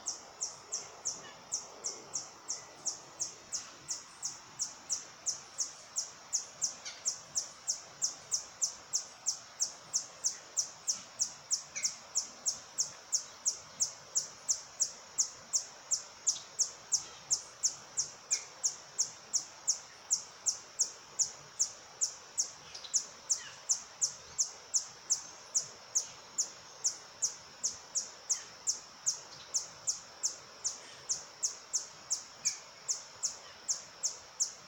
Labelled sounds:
Rufous-tailed Hummingbird (Amazilia tzacatl)
- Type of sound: song
- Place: El Valle de Antón, Coclé Province, Panama
- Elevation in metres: 600
- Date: 2021-11-11 08:12